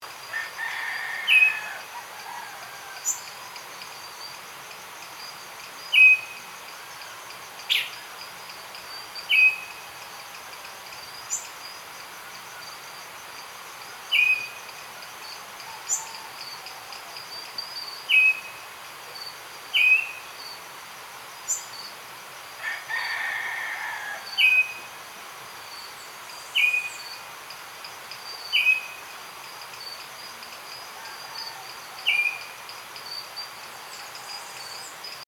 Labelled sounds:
Red-legged Thrush (Turdus plumbeus)
- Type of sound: song
- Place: Paraiso Caño Hondo, Hato Mayor, Dominican Republic
- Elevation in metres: 20
- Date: 2023-01-25 06:00